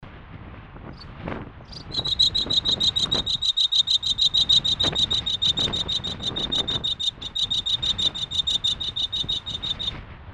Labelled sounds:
Pander's Ground Jay (Podoces panderi)
- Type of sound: call
- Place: Uchkuduk District, Navoiy Province, Uzbekistan
- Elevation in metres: 80
- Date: 2013-05-01 12:30
- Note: Adult bird perched on saxual bushes in extensive sand dune habitat in the Kyzylkum Desert just outside Uchkaduk